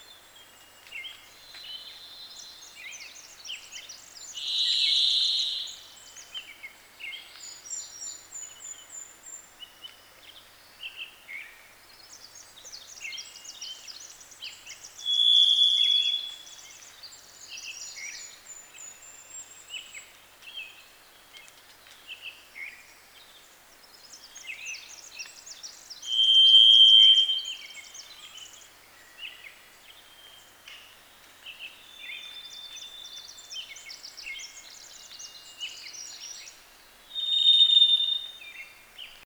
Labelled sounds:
Varied Thrush (Ixoreus naevius)
- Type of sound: song